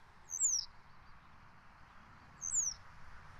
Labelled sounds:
Western Yellow Wagtail (Motacilla flava)
- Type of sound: call
- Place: Murtal, Steiermark, Austria
- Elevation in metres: 700
- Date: 2024-04-06 08:30